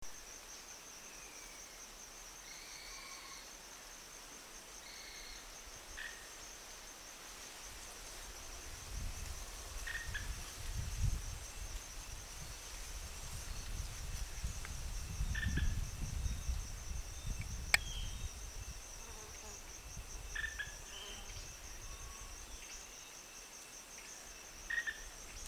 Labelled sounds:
Flammulated Bamboo Tyrant (Hemitriccus flammulatus)
- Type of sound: call
- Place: Rio Branco, Parque Zoobotânico da Universidade Federal do Acre, Brazil
- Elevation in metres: 160
- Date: 2014-08-16 10:26
- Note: Right side of the airport road from Rio Branco